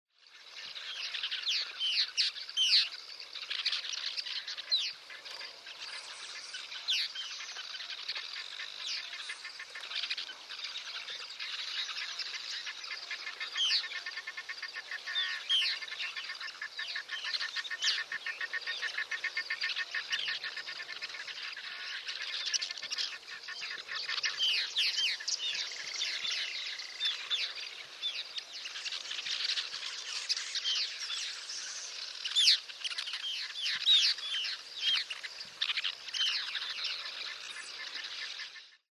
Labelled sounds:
South African Cliff Swallow (Petrochelidon spilodera)
- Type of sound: call
- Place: Vrede, Free State, South Africa
- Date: 2014-11-06 17:00